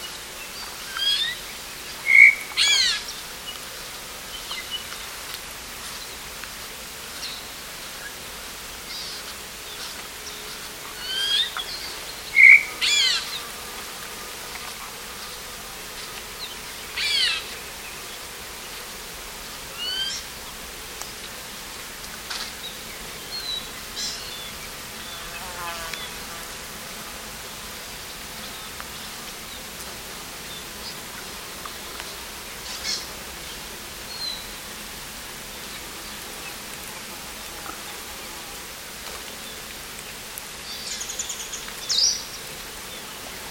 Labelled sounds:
Iiwi (Drepanis coccinea)
- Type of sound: call
- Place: Waipoli rd, paved section, Maui, Hawaii, United States
- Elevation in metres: 1600
- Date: 2017-08-23 15:04
- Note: The call I'm unable to identify is the loudest one heard at 00:01.8 and 00:12.3 , that is repeated twice. Both times, it's preceded by second call type at 00:00.8 and 00:10.9 and succeeded by a third call type at 00:02.5 and 00:12.8, as if the three call types are related, but that may be a coincidence. The second and third call types are heard separately later in the recording, so these are probably unrelated calls from unrelated species. The third call type may be Hawaii amakihi (Chlorodrepanis virens) and the second perhaps Iiwi (Drepanis coccinea)? Sony PCM-M10 internal microphones with Reinhardt windscreen